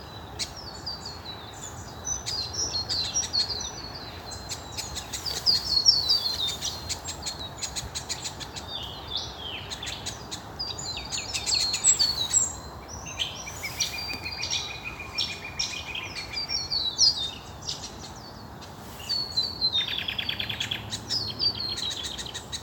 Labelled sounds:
Brown Honeyeater (Lichmera indistincta)
- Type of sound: call
- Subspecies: ocularis
- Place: Aspley, Brisbane City, Queensland, Australia
- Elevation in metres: 30
- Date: 2020-07-06 09:49